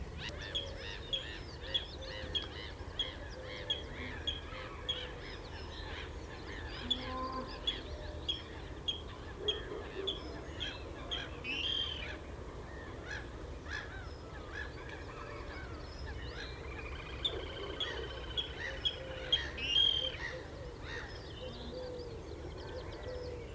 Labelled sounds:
Water Rail (Rallus aquaticus)
- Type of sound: call
- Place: City of Leeds (near Methley), West Yorkshire, England, United Kingdom
- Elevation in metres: 10
- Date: 1994-04-02
- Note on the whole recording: Water rail song ... not filtered ... parabolic